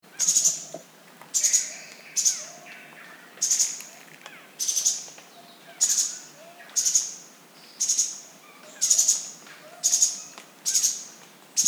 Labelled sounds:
Sharp-tailed Streamcreeper (Lochmias nematura)
- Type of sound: call
- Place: Reserva Biológica do Tinguá, Nova Iguaçu, RJ, Brazil
- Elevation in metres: 800
- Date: 2021-07-28 09:30